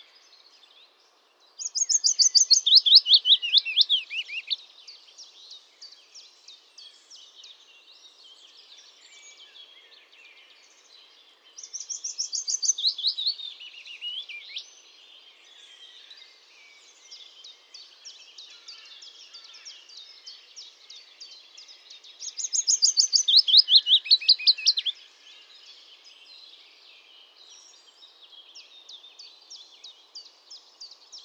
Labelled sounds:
Willow Warbler (Phylloscopus trochilus)
- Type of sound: song